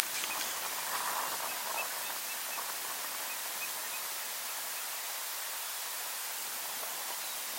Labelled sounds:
Piping Plover (Charadrius melodus)
- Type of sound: call
- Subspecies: melodus
- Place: Coastguard Station, Jones Beach, Long Island, New York, United States
- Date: 2014-04-13 13:40